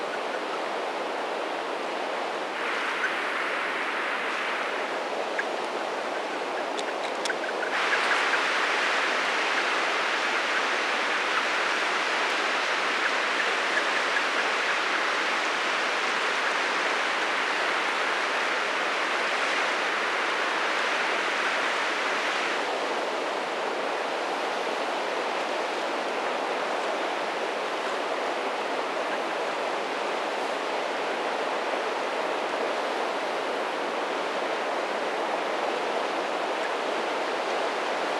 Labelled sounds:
Harlequin Duck (Histrionicus histrionicus)